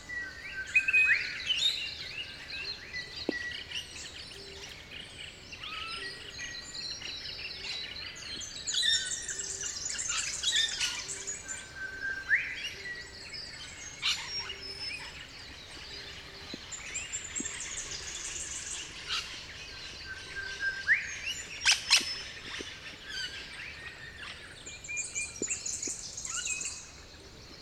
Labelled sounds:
Crimson Rosella (Platycercus elegans)
- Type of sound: call